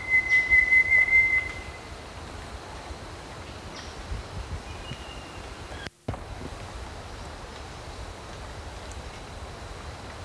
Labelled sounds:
Black Pitohui (Melanorectes nigrescens)
- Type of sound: song